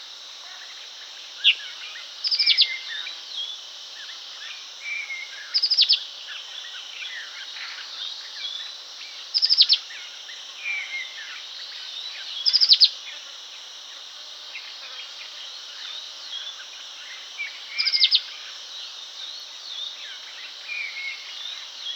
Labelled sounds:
Whiskered Yuhina (Yuhina flavicollis)
- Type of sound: song